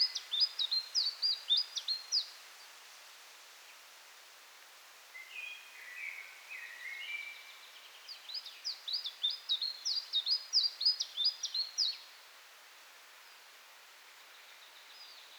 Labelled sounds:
Common Chiffchaff (Phylloscopus collybita)
- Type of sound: song